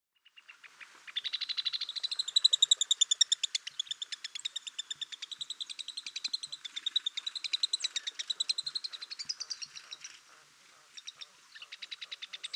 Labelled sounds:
Buff-breasted Earthcreeper (Upucerthia validirostris)
- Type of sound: song
- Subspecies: jelskii
- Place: Laguna near Lagunillas, Jujuy, Argentina
- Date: 2013-10-18 08:00